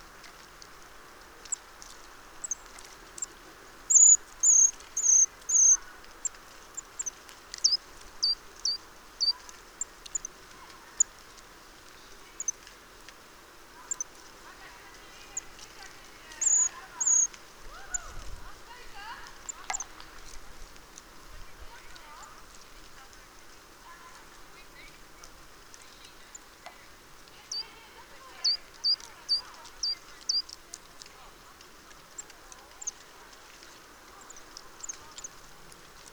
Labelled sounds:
Short-toed Treecreeper (Certhia brachydactyla)